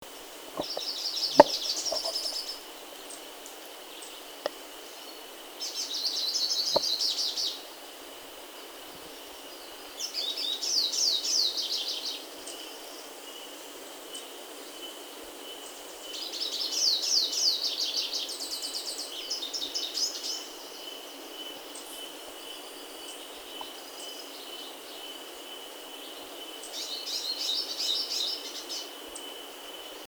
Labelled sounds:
Yellow-faced Siskin (Spinus yarrellii)
- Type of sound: song
- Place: Jandaíra, Bahia, Brazil
- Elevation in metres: 130
- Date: 2014-03-24 08:30